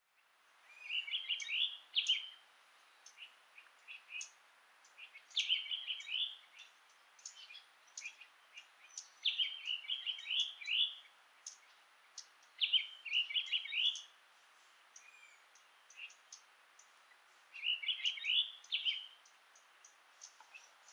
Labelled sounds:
Striated Bulbul (Alcurus striatus)
- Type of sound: song
- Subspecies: paulus
- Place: Phou Sam Soum, Xiangkhouang Province, Laos
- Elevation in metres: 2400
- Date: 2021-01-19 14:00
- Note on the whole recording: One of two birds singing while perched in a tree. Same birds as XC616962 and XC616963